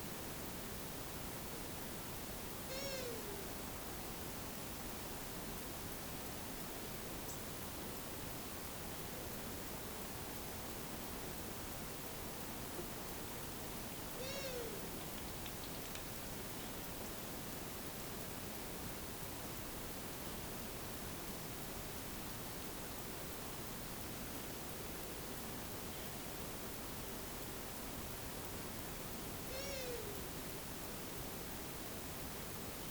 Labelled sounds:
Grey Partridge (Perdix perdix)